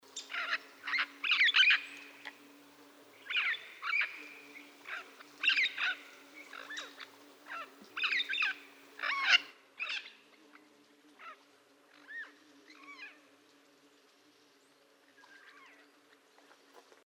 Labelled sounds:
Lilac-crowned Amazon (Amazona finschi)
- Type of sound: call
- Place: Arroyo La Aduana, Álamos, Sonora, Mexico
- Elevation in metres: 600
- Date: 2016-03-25 10:04
- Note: pair descending to land in the arroyo; transient, non-breeding ground, foraging birds